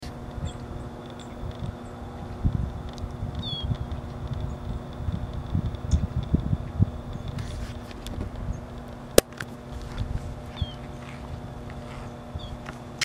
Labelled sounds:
Hermit Thrush (Catharus guttatus)
- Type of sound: flight call
- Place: Salt Lake City, Salt Lake County, Utah, United States
- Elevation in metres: 1300
- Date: 2016-09-24 15:30
- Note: I briefly saw this Catharus Thrush before it went towards the canopy of the tree. At this point it started to make this call. I haven't heard a Hermit or Swainson's make a call like this before. It sounds kind of like a Veery or Gray-cheeked Thrush